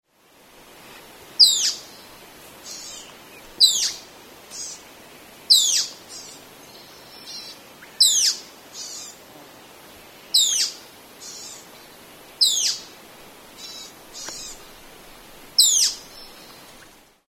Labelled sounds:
Social Flycatcher (Myiozetetes similis)
- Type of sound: call
- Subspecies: texensis
- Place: Los Tarrales, Guatemala
- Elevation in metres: 800
- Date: 2011-04-19 06:00